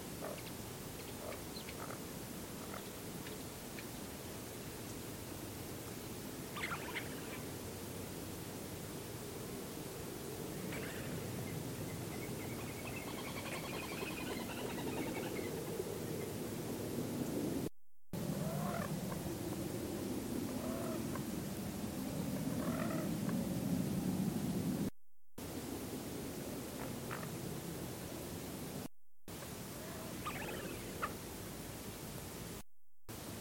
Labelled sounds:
Tufted Duck (Aythya fuligula)
- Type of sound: song